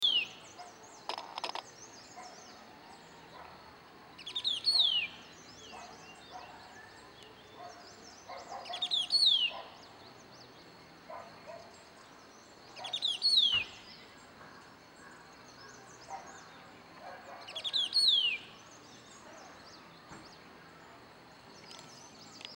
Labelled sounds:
Streaked Laughingthrush (Trochalopteron lineatum)
- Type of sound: call
- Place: Dharamshala, Kangra, Himachal Pradesh, India
- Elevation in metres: 1900
- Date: 2014-06-24 17:30